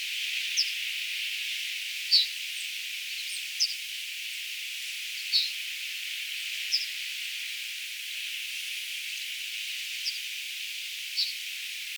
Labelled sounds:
Yellowhammer (Emberiza citrinella)
- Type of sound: call